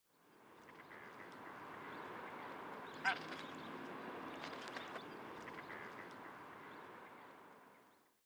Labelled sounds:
Snow Goose (Anser caerulescens)
- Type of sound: call
- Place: Nome, Nome Census Area, Alaska, United States
- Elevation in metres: 0
- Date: 2017-06-06 20:01